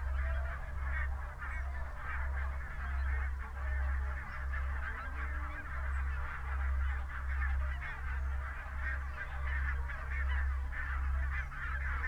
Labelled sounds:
Barnacle Goose (Branta leucopsis)